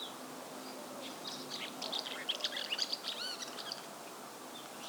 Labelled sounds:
Common House Martin (Delichon urbicum)
- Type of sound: song
- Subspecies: urbicum
- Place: Knott End-on-Sea, Fylde, Lancashire, England, United Kingdom
- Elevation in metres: 0
- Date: 2020-07-22 07:21